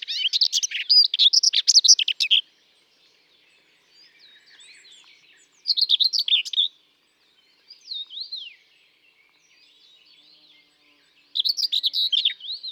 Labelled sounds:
Common Whitethroat (Curruca communis)
- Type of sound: song